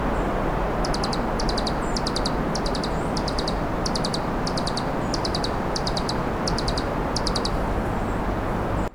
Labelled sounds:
White-eared Hummingbird (Basilinna leucotis)
- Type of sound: call
- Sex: male
- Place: Parque las maravillas, Ciudad de México, Mexico
- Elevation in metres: 3000
- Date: 2020-01-02 07:00